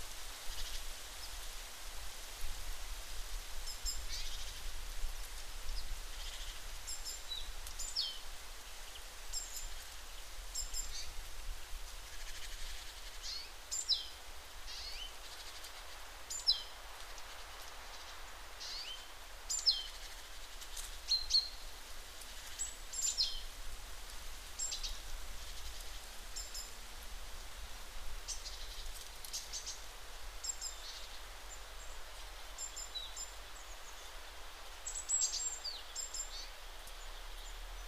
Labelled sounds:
Great Tit (Parus major)
- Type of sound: call